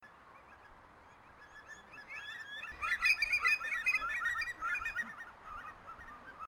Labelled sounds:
Bush Stone-curlew (Burhinus grallarius)
- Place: Tweed Heads South, Tweed Shire Council, New South Wales, Australia
- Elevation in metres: 0
- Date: 2013-07-07 17:30
- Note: A small flock of birds running through a caravan park